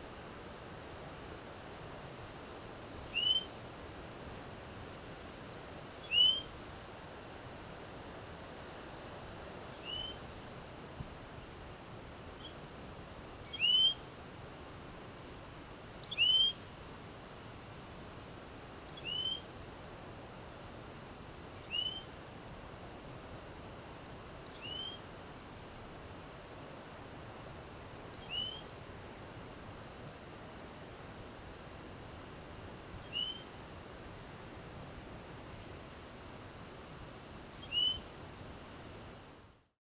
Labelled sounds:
Spectacled Finch (Callacanthis burtoni)
- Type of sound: call